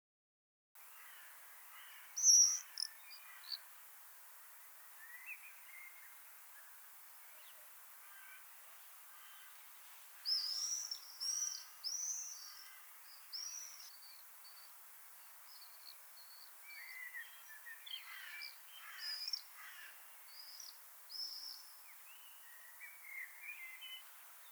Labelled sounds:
Common Swift (Apus apus)
- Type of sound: flight call
- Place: Landsberg am Lech, Oberbayern, Bayern, Germany
- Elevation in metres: 600
- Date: 2018-07-08 20:40
- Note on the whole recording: Half past eight in the evening the Swifts, which first flew high above, began to fly deeper, crying louder and louder, sometimes just over my head. I took the recordings in the garden side of a bigger housing estate, where men have fixed nisting boxes for the Swifts. Very warm summer weather. Sometimes the Swifts united to a big group of at least 26 birds